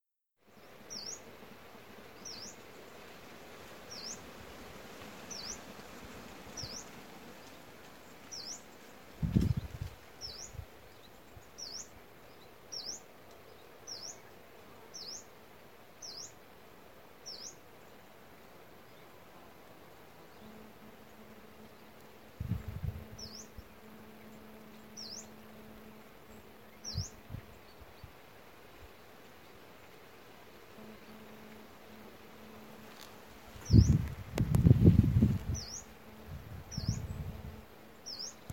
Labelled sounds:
Yellow-browed Warbler (Phylloscopus inornatus)
- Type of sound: call
- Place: Ouessant, Finistère, Bretagne, France
- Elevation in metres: 30
- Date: 2016-10-22 10:00